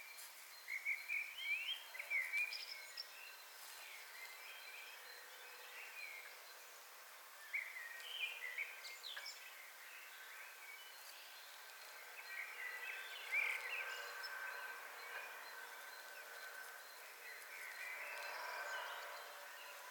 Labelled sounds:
Common Blackbird (Turdus merula)
- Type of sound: song